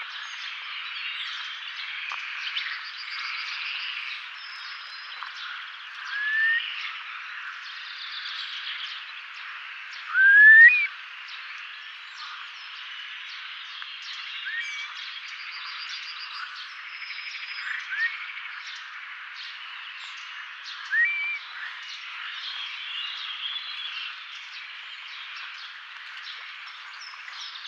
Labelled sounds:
Eurasian Curlew (Numenius arquata)
- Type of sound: song